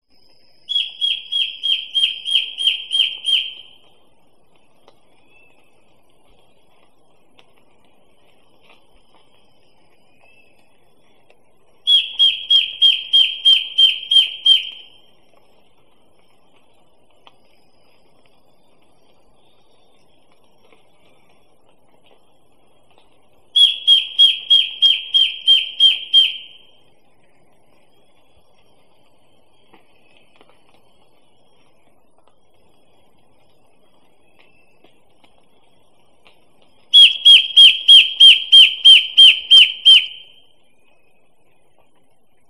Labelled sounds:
Zeledon's Antbird (Percnostola zeledoni)
- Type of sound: song
- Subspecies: macrorhyncha
- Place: Un Poco del Choco, Pichincha, Ecuador
- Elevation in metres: 1700
- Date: 2013-03-17 07:30